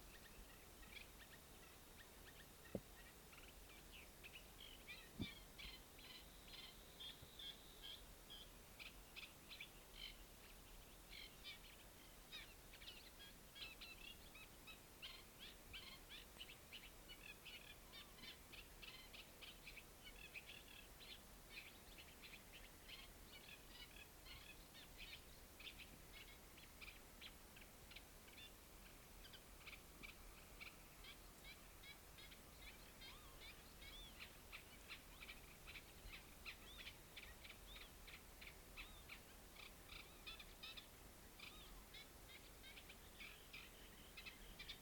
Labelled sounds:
Eurasian Reed Warbler (Acrocephalus scirpaceus)
- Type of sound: song